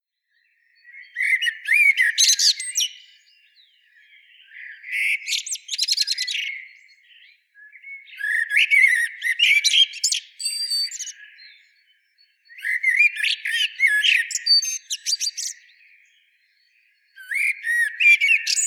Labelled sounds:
Common Blackbird (Turdus merula)
- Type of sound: song
- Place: Essen-Werden, Ruhrgebiet, Nordrhein-Westfalen, Germany
- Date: 2017-05-01 05:21